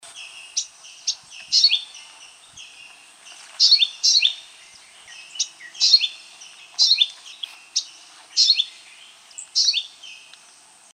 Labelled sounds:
Loten's Sunbird (Cinnyris lotenius)
- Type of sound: call
- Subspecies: hindustanicus
- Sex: male
- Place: Chandreshwar Hill (near Mulem), South Goa, Goa, India
- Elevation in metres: 220
- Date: 2017-11-05 09:30
- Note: Habitat: Semi-evergreen forest patch, Behaviour: feeding on flower nectar, Weather: sunny, slightly cool